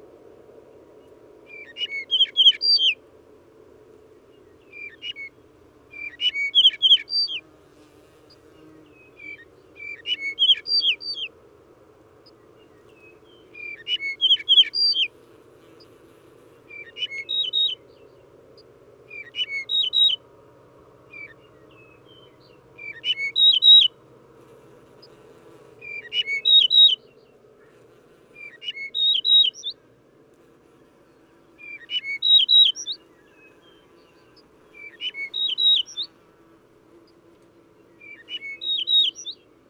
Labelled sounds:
Yellow-breasted Bunting (Emberiza aureola)
- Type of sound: song